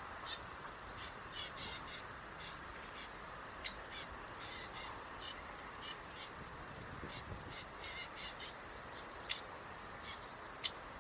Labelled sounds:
Eurasian Reed Warbler (Acrocephalus scirpaceus)
- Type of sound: begging call